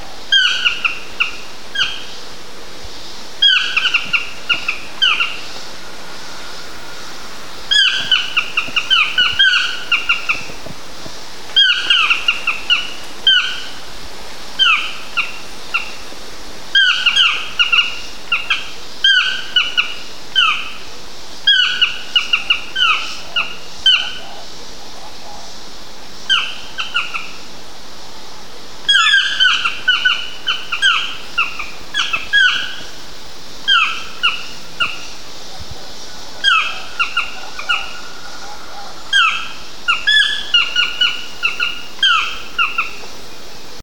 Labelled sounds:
Yellow-throated Toucan (Ramphastos ambiguus)
- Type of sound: song